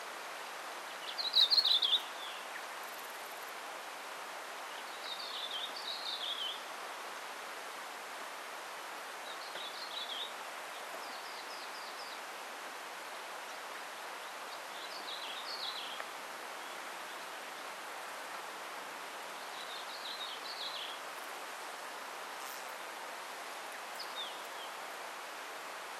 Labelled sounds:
Yellow-bellied Eremomela (Eremomela icteropygialis)
- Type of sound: call
- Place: Aberdeen Plain, Western District, Eastern Cape, South Africa
- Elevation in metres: 460
- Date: 2019-10-05 10:30
- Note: Small flock seen and heard calling while foraging in low bushes in the dry southern Karoo during a drought in springtime